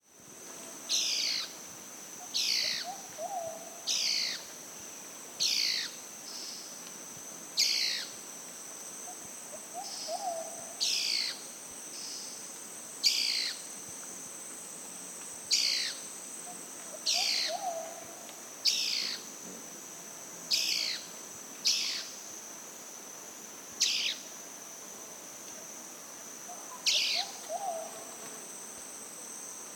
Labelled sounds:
White-plumed Antbird (Pithys albifrons)
- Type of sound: call
- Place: Cabo Frio camp -- Biological Dynamics of Forest Fragments Project, Brazil
- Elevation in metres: 130
- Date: 2018-07-01 11:50